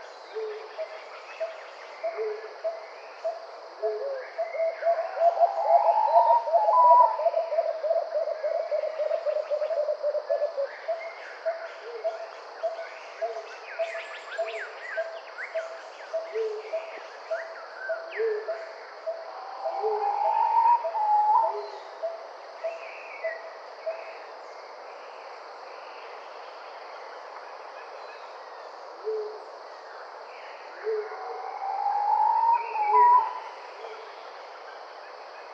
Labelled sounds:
Philippine Pitta (Erythropitta erythrogaster)
- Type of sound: song